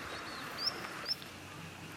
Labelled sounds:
Solitary Sandpiper (Tringa solitaria)
- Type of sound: call
- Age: adult
- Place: Embrapa Arroz-Feijão, Goianira, Goiás, Brazil
- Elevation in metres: 750
- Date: 2022-12-29 9:02
- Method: in the hand